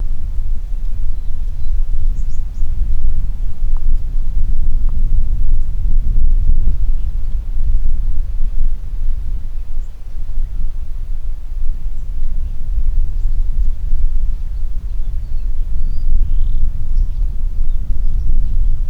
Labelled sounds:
Angolan Slaty Flycatcher (Melaenornis brunneus)
- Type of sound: call
- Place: Morro do Moco - higher areas (ANGOLA BIRDING ROUTE), Angola
- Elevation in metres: 2300
- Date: 2021-08-30 14:35
- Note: High, thin calls